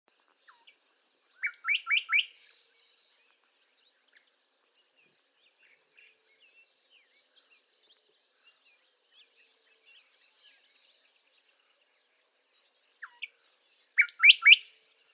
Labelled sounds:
Sinaloa Wren (Thryophilus sinaloa)
- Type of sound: song
- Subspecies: cinereus
- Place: Road to Santa Rosa at km 243 on Hwy 16, Sonora, Mexico
- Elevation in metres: 800
- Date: 2018-07-29 06:10
- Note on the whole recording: foraging and taking food items back to the nest while singing; interval shortened at 4:39 and 9:36